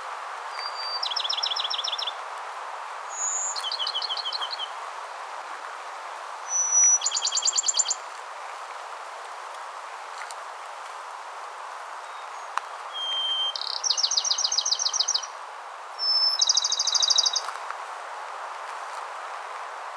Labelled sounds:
Bachman's Sparrow (Peucaea aestivalis)